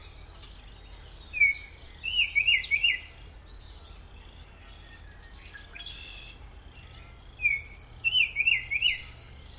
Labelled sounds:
Baltimore Oriole (Icterus galbula)
- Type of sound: song
- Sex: male
- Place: 3 km south of Fishing Lake, SK, Canada
- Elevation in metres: 550
- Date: 2015-05-23 09:38
- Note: For longer recording of this individual listen to soundscape XC278197. Recorded using a Sennheiser ME64 /K6 mic and a Olympus LS-14 recorder. Modifications: None